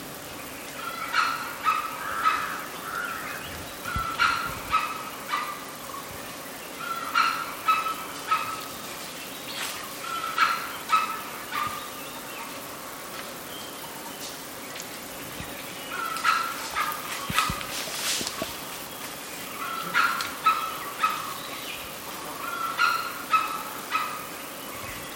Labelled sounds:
Grey Junglefowl (Gallus sonneratii)
- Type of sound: call
- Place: Tamhini, Pune, India
- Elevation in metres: 600
- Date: 2011-04-09 18:01